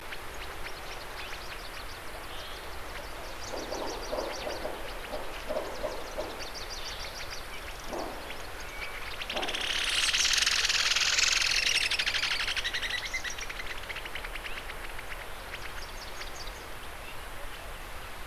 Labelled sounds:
White-throated Towhee (Melozone albicollis)